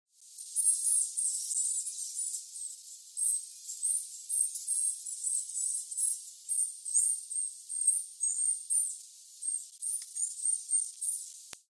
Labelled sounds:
Palm Tanager (Thraupis palmarum)
- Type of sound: call?
- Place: Brazil, Rio de Janeiro, Rio de Janeiro, Lagoas de Barra de Tijuca de
- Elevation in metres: 7
- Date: 2012-03-02 16:00